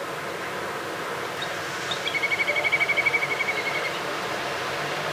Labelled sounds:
Little Grebe (Tachybaptus ruficollis)
- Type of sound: nocturnal flight call
- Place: Montpellier, Hérault, Occitanie, France
- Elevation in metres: 40
- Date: 2022-04-27 22:33